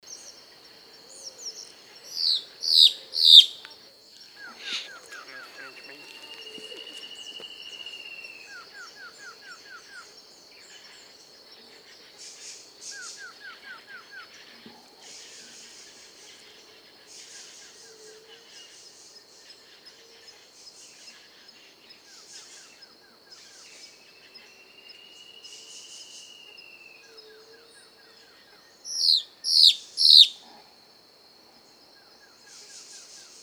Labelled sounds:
Black-billed Scythebill (Campylorhamphus falcularius)
- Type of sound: song
- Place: Fazenda Colorado, Londrina - PR, Brazil
- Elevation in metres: 500
- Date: 2014-10-16 07:27